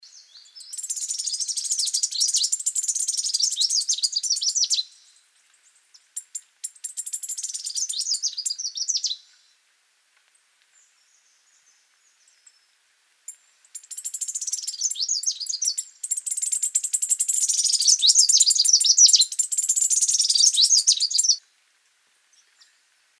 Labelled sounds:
Citrine Warbler (Myiothlypis luteoviridis)
- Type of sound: call, song
- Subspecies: richardsoni
- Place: RNA Loro Orejiamarillo, Jardín, Antioquia, Colombia
- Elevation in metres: 2900
- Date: 2007-12-12 06:33
- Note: Aggressive response to playback from a pair